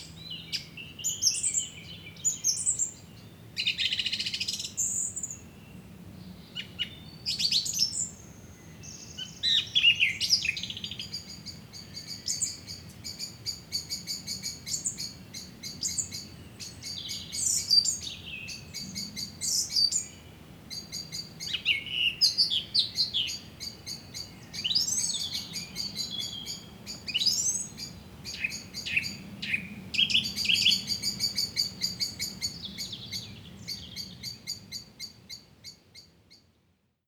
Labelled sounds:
Song Thrush (Turdus philomelos)